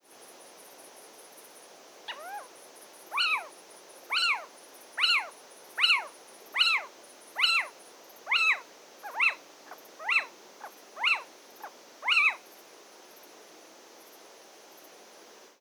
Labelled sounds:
Little Owl (Athene noctua)
- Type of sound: call
- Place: Frankfurt am Main, Darmstadt, Hessen, Germany
- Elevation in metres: 150
- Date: 2019-09-20 21:30